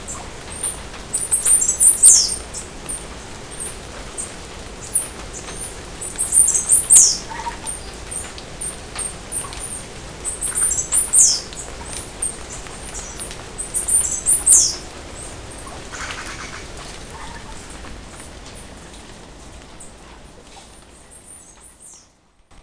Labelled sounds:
Black-headed Brushfinch (Arremon atricapillus)
- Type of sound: song